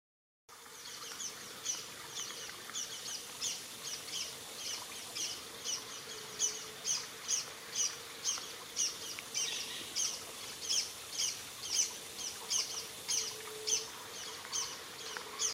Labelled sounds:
Mexican Hermit (Phaethornis mexicanus)
- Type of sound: call, display, lek
- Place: Yelapa, Cabo Corrientes, Jalisco, Mexico
- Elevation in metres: 70
- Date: 2021-02-26 10:30